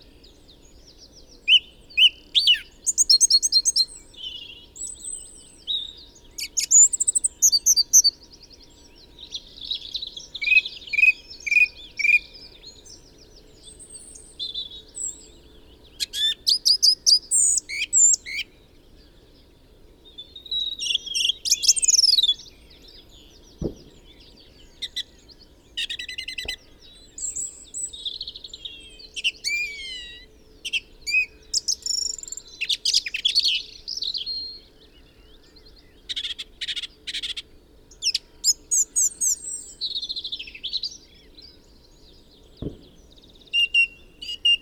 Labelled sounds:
Song Thrush (Turdus philomelos)
- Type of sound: song